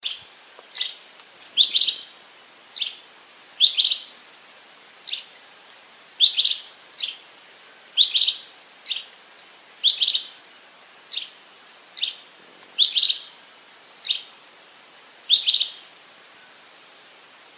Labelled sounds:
Sooty-headed Tyrannulet (Phyllomyias griseiceps)
- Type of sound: song
- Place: inselberg Mamilihpan, Maripasoula, French Guiana
- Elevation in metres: 320
- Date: 2018-10-06 11:30
- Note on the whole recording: same individual as XC471360